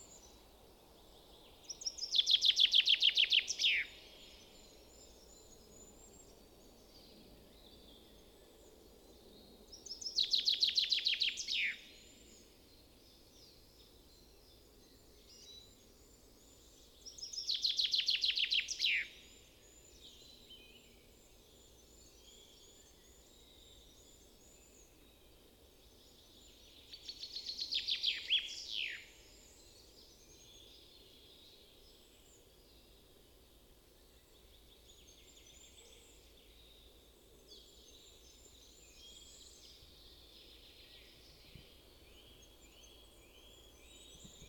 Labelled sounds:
Common Chaffinch (Fringilla coelebs)
- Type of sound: song